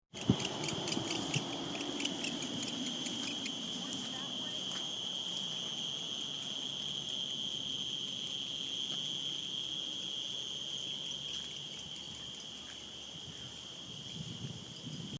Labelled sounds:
American Barn Owl (Tyto furcata)
- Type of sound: call
- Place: Bolivar Peninsula, Galveston County, Texas, United States
- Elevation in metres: 10
- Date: 2015-04-13 20:00
- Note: There were three Barn Owls flying around us just after emerging from their daytime roost. As they flew around they were making these clicking vocalizations back and forth to each other. We were relatively close so it may have been related to our presence but not sure. The birds were not flushed off of their roost (in an abandoned building) and came out naturally. This was just after dusk and there was still a decent amount of light so birds were easily visible